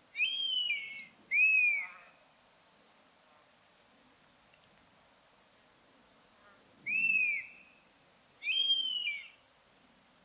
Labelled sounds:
European Honey Buzzard (Pernis apivorus)